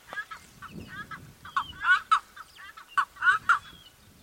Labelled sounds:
White-bellied Bustard (Eupodotis senegalensis)
- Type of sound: song
- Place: Ol Pajeta Conservancy, Laikipia, Kenya
- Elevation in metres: 1800
- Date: 2015-05-02 17:30